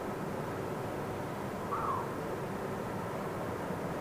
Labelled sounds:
Eurasian Bittern (Botaurus stellaris)
- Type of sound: nocturnal flight call
- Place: Montpellier, Hérault, Occitanie, France
- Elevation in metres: 40
- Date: 2021-03-23 20:01